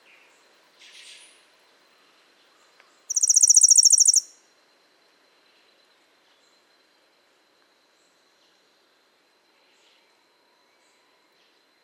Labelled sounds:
Temminck's Seedeater (Sporophila falcirostris)
- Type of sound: song